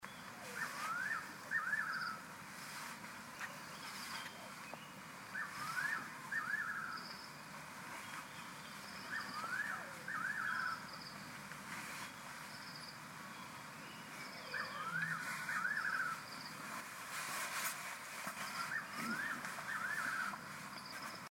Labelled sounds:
Fiery-necked Nightjar (Caprimulgus pectoralis)
- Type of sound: call
- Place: Lusaka, Lusaka, Lusaka Province, Zambia
- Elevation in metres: 1300
- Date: 2019-10-13 05:00
- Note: Calling from the campground early morning